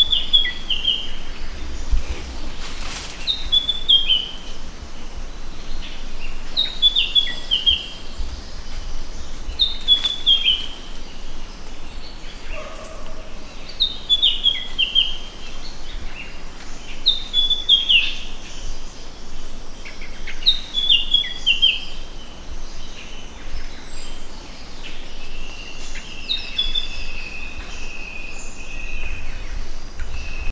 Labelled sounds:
Sharpe's Akalat (Sheppardia sharpei)
- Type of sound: song